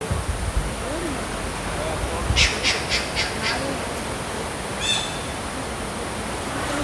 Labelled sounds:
Stork-billed Kingfisher (Pelargopsis capensis)
- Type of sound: alarm call
- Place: South Andaman, Andaman and Nicobar Islands, India
- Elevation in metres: 10
- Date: 2019-08-14 14:30